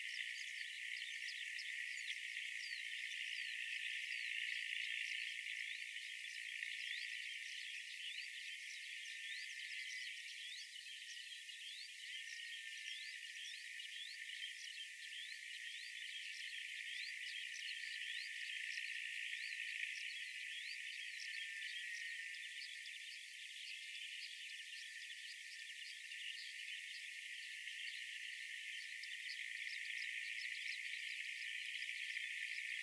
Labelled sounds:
Oriental Skylark (Alauda gulgula)
- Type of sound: song